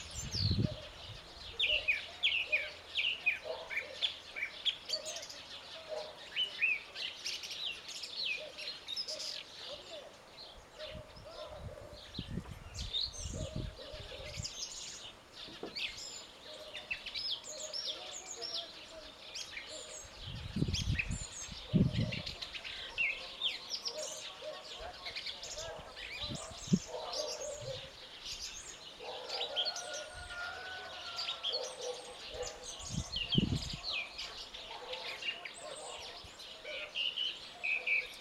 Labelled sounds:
Song Thrush (Turdus philomelos)
- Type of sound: song